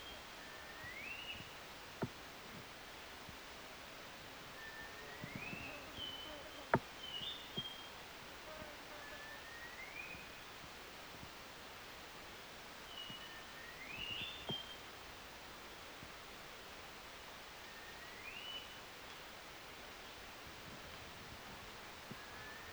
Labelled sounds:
Yucatan Flycatcher (Myiarchus yucatanensis)
- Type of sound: call